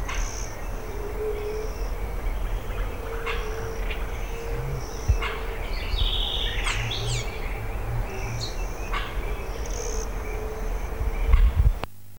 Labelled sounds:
Blue-billed Curassow (Crax alberti)
- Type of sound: song